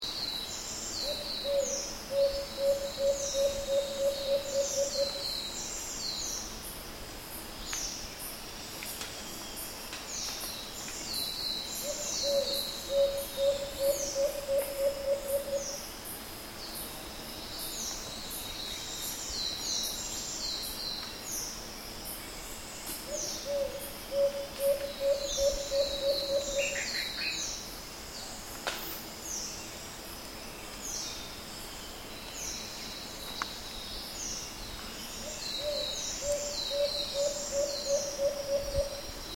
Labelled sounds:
White-eared Brown Dove (Phapitreron leucotis)
- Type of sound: song
- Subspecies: nigrorum
- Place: Negros; Patag, Philippines
- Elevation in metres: 860
- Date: 2010-05-13
- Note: Previously published on AVoCet as AV10810. Certainty: 100%. ID determined by: not seen. GPS: recordist's estimate